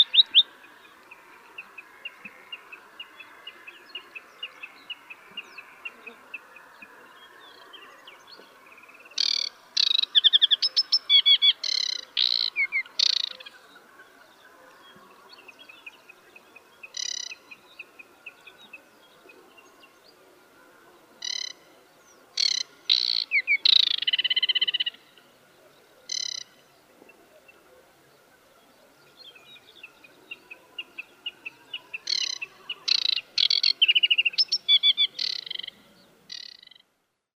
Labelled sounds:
Aquatic Warbler (Acrocephalus paludicola)
- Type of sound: song